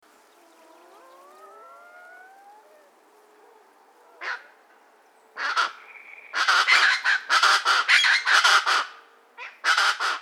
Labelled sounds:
Chaco Chachalaca (Ortalis canicollis)
- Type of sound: alarm call, call
- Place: El Carmen, Jujuy, Argentina
- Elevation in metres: 1000
- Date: 2018-10-09 10:30